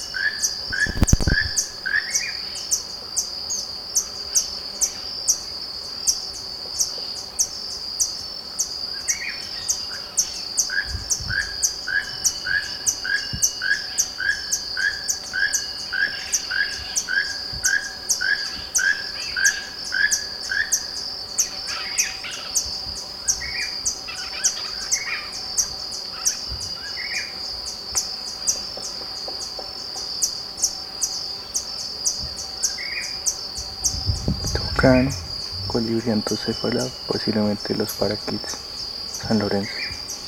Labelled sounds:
Keel-billed Toucan (Ramphastos sulfuratus)
- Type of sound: song